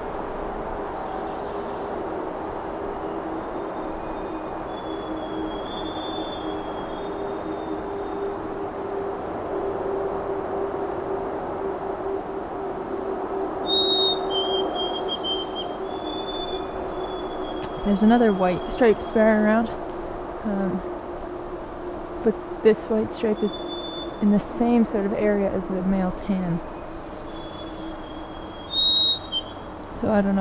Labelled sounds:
White-throated Sparrow (Zonotrichia albicollis)
- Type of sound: song